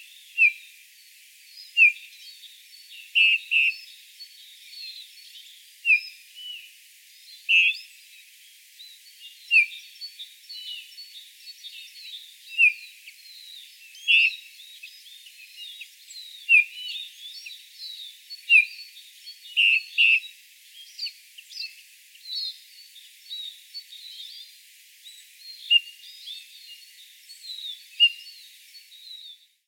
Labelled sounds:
Eurasian Bullfinch (Pyrrhula pyrrhula)